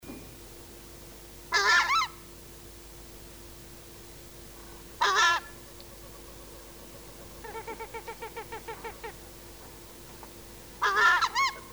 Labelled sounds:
Southern Screamer (Chauna torquata)
- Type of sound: call
- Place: Buenos Aires: Gral Lavalle, Argentina
- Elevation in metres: 1
- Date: 1984-02-24